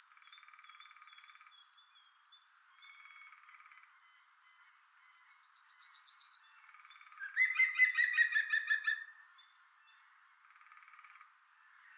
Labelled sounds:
European Green Woodpecker (Picus viridis)
- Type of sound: song
- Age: adult
- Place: Dahme-Spreewald (near Heidesee), Brandenburg, Germany
- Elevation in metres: 40
- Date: 2023-03-02 07:59